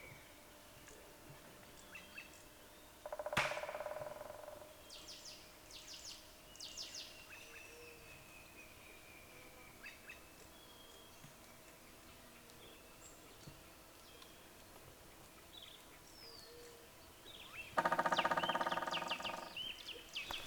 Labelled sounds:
Lineated Woodpecker (Dryocopus lineatus)
- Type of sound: drumming